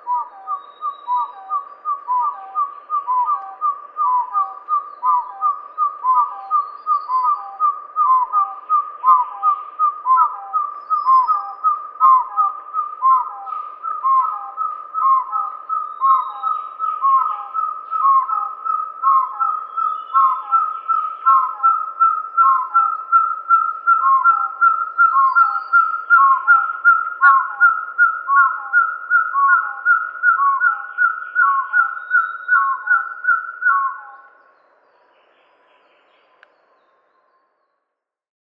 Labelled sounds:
Red-breasted Partridge (Arborophila hyperythra)
- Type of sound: song